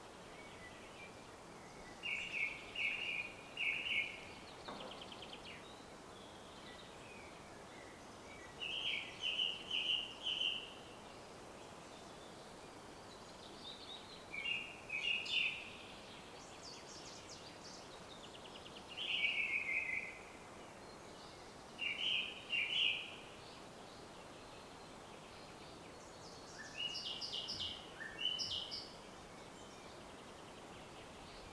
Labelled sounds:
Song Thrush (Turdus philomelos)
- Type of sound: song